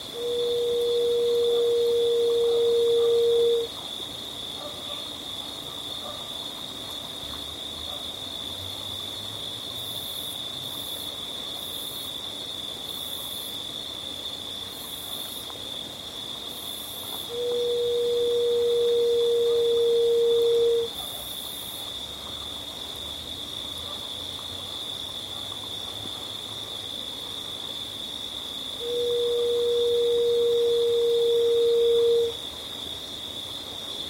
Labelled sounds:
Buff-spotted Flufftail (Sarothrura elegans)
- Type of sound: call